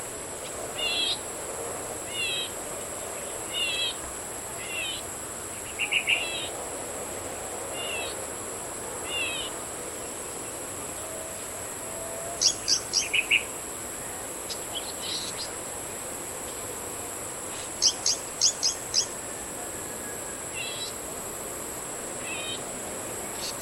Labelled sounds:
Golden-headed Cisticola (Cisticola exilis)
- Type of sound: call, song
- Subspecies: semirufus
- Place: Mount Makiling, Luzon, Philippines
- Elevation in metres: 1000
- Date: 2016-02-20 16:00